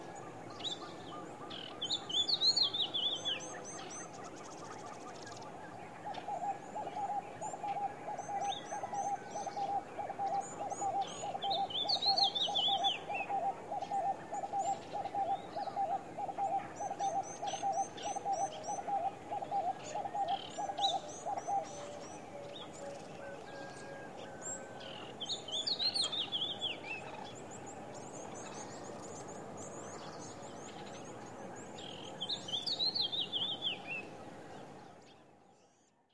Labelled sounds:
Northern Crombec (Sylvietta brachyura)
- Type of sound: song
- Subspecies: brachyura
- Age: adult
- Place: Sinématiali, near the Bandama river, Ivory Coast
- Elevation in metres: 300
- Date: 2019-12-21 07:00
- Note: Bird singing while foraging